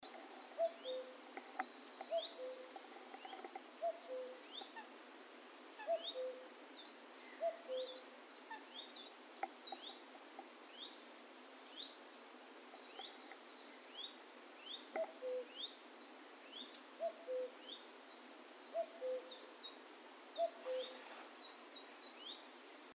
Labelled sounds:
Common Cuckoo (Cuculus canorus)
- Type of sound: song
- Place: Ammersee-Ammer River mouth trails, Oberbayern, Bayern, Germany
- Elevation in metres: 550
- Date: 2017-05-13 12:00
- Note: Editing: High-pass filter, cutoff frequency 0.1kHz, no amplification. Equipment: Olympus WS-822 digital recorder with Audio-technica ATR 6550 shotgun